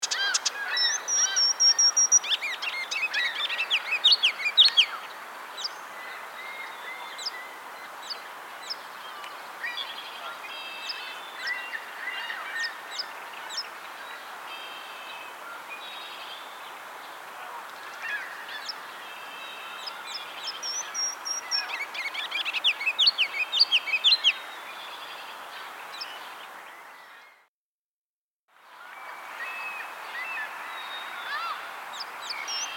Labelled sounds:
Ruby-crowned Kinglet (Corthylio calendula)
- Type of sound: song
- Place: Powderhorn Park, Minneapolis, Hennepin, Minnesota, United States
- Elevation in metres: 260
- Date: 2013-04-26 07:01
- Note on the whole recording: Migrant singing from a wooded hillside in an urban park. Removed some handling noise between the two segments of song. Possibly responding to a poorly-whistled rendition of the beginning of RCKI song by the recordist. Filtered low frequencies for urban noise. Recorded with Olympus LS-10S and Sennheiser ME66